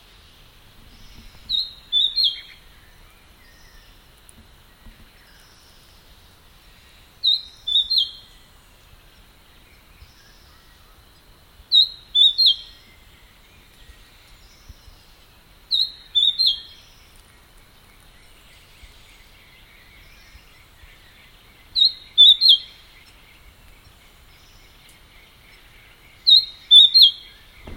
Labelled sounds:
Neumann's Warbler (Urosphena neumanni)
- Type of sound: song
- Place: Nyungwe NP, Rwanda
- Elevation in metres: 2000
- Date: 2014-09-03 07:30